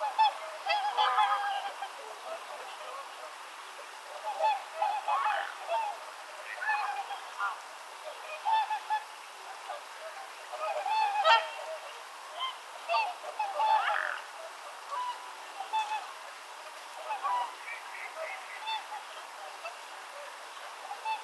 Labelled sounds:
Whooper Swan (Cygnus cygnus)